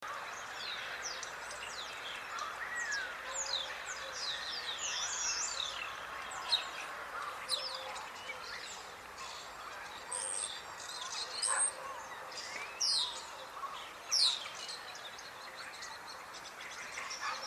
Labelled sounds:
Spotless Starling (Sturnus unicolor)
- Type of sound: call
- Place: Praia Dona Ana (near Lagos), Faro, Portugal
- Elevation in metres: 0
- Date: 2019-09-23 09:41